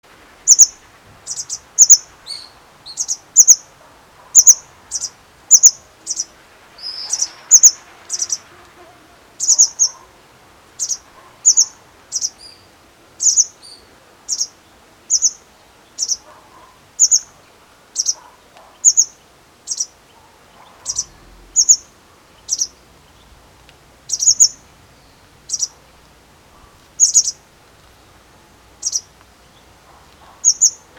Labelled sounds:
White Wagtail (Motacilla alba)
- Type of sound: begging call
- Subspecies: alba
- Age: juvenile
- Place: Kozlovskiy rayon, Chuvashia, Russian Federation
- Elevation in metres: 50
- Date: 2015-07-18 09:30